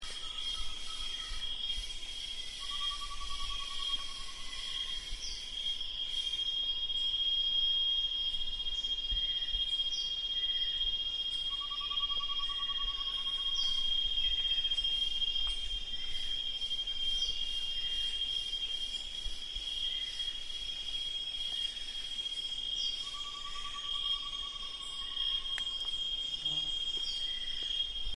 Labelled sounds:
Amazonian Pygmy Owl (Glaucidium hardyi)
- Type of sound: song
- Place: Cristalino Jungle Lodge, MT, Brazil
- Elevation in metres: 260
- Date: 2011-09-14 10:05
- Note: Natural song. Terra firme forest